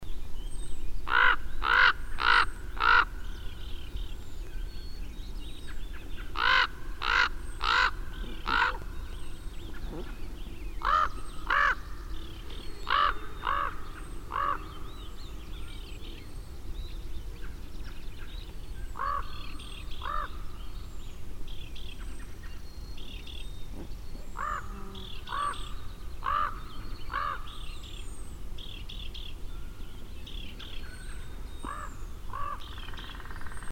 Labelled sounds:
Northern Raven (Corvus corax)
- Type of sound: flight call
- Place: Antelope Valley, Sierra County, California, United States
- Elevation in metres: 1500
- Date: 2000-06-13 08:04
- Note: single bird 200m away, flying down hillside and then down valley - dived at point where frequency increased